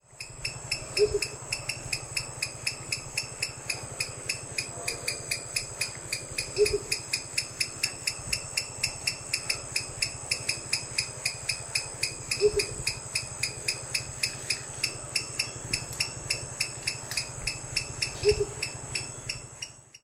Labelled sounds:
Helmeted Pygmy Tyrant (Lophotriccus galeatus)
- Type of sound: song
- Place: Rio Grande forest reserve, Bolívar, Venezuela
- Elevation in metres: 160
- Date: 2015-02-01 00:00